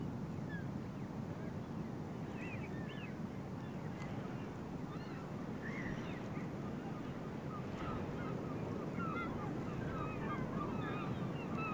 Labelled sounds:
European Herring Gull (Larus argentatus)
- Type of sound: flight call
- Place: Ballyvoge, Cork, County Cork, Ireland
- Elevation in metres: 50
- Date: 2022-01-23 08:00